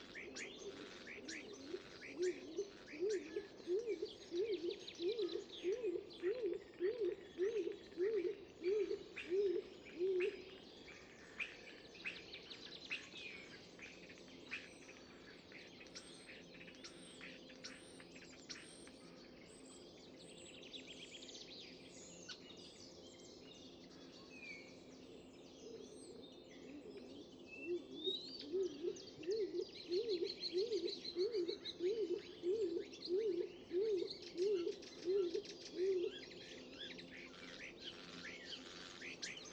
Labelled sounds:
Stock Dove (Columba oenas)
- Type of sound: song
- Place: Ville-d'Avray, Hauts-de-Seine, Île-de-France, France
- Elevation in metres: 130
- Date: 2020-04-05 07:00